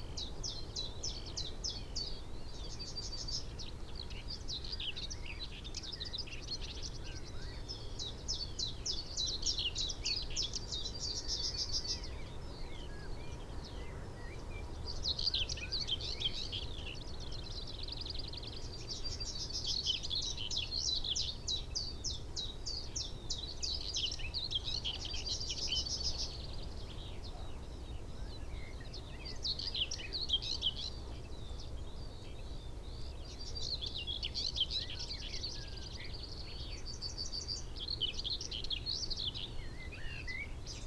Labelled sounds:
Common Chiffchaff (Phylloscopus collybita)